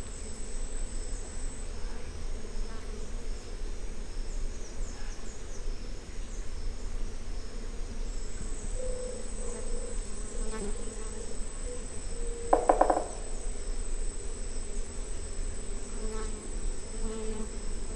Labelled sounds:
Crimson-crested Woodpecker (Campephilus melanoleucos)
- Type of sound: drumming